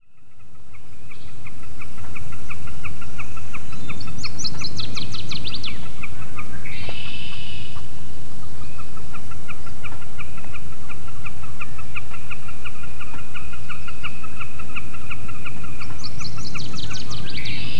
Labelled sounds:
Northern Waterthrush (Parkesia noveboracensis)
- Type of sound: song
- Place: New Harmony Marsh, Rts 303-304, Canada
- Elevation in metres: 60
- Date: 2020-05-18 08:20